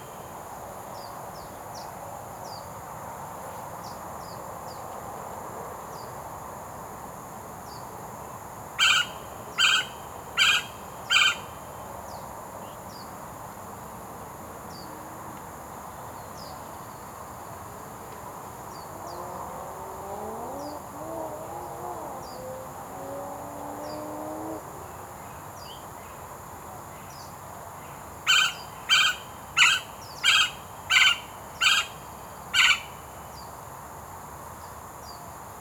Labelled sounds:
Gila Woodpecker (Melanerpes uropygialis)
- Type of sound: call